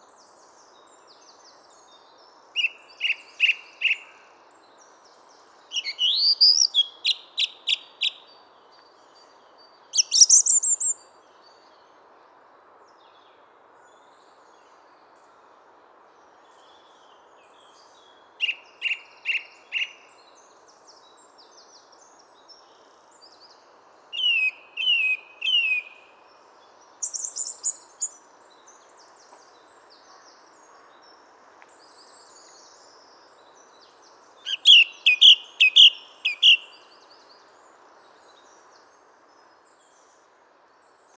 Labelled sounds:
Song Thrush (Turdus philomelos)
- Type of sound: song